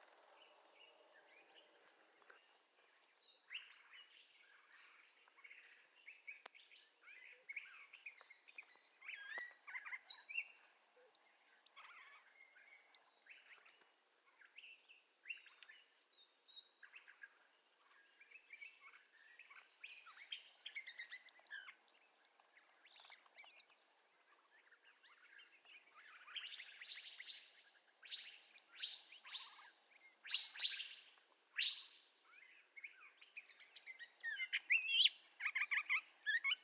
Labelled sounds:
Curve-billed Thrasher (Toxostoma curvirostre)